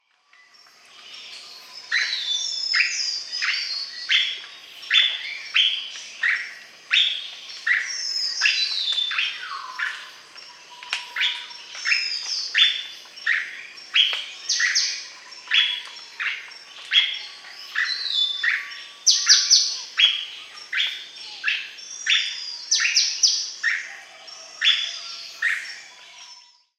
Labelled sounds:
Cream-vented Bulbul (Pycnonotus simplex)
- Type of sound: song
- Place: Lower Kinabatangan River, Sabah, Borneo, Malaysia
- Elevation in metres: 20
- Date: 2015-07-22 08:00